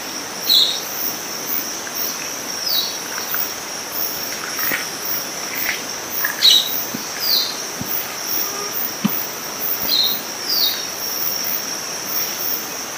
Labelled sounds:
Restinga Tyrannulet (Phylloscartes kronei)
- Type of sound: song
- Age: adult
- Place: Itapoá, Santa Catarina, Brazil
- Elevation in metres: 20
- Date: 2020-02-14 9:22